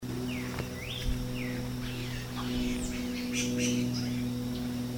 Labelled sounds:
Streaked Saltator (Saltator striatipectus)
- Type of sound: song
- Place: La Vega, Vereda La Libertad (Cundinamarca-Colombia), Colombia
- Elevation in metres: 1600
- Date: 2011-12-31 08:00